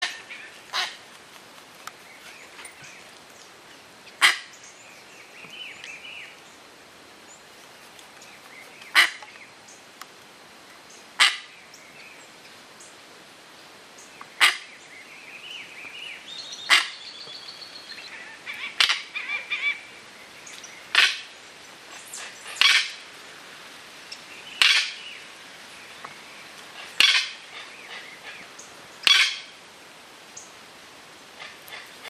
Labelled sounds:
Crested Caracara (Caracara plancus)
- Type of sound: song
- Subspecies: plancus
- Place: Viçosa, Minas Gerais, Brazil
- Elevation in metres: 800
- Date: 2012-09-01 09:00